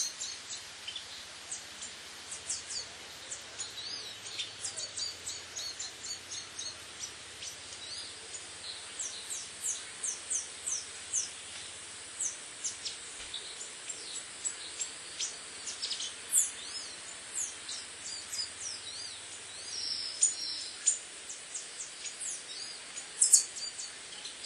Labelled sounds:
Green-headed Tanager (Tangara seledon)